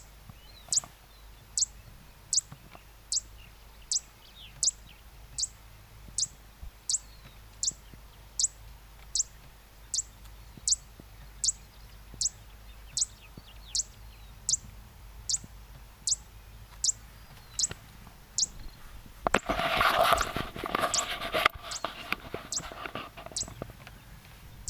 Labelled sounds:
Zitting Cisticola (Cisticola juncidis)